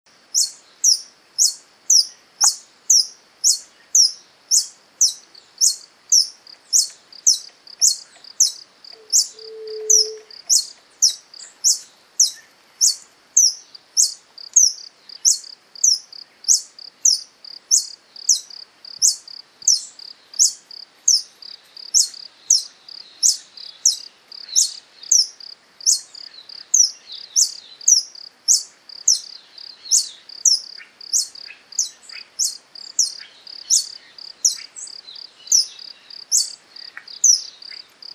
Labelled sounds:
Scale-throated Hermit (Phaethornis eurynome)
- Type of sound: song
- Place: Trilha dos Tucanos, Tapirai, São Paulo, Brazil
- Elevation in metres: 750
- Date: 2018-09-09 16:10